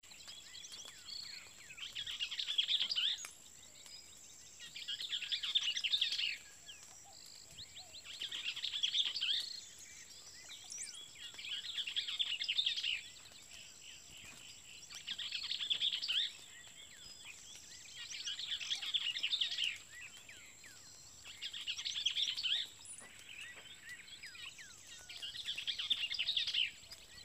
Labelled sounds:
Bell's Vireo (Vireo bellii)
- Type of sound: song
- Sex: male
- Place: Kickapoo Cavern State Park, Texas, United States
- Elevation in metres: 525
- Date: 2016-04-12 11:30